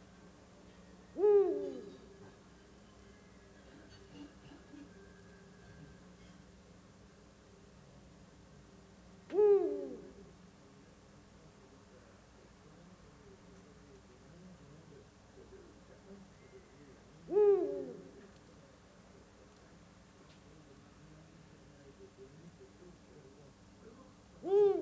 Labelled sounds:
Eurasian Eagle-Owl (Bubo bubo)
- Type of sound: song